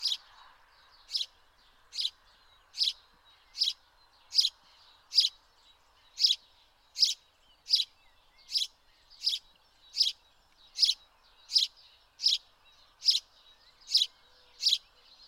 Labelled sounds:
House Sparrow (Passer domesticus)
- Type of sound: song
- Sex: male
- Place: Couffé, Loire-Atlantique, Pays de la Loire, France
- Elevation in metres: 40
- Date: 2018-04-29 07:12